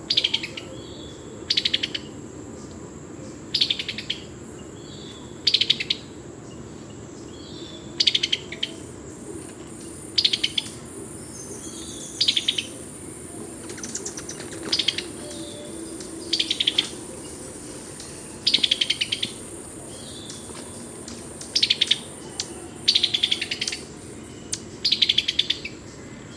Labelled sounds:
Summer Tanager (Piranga rubra)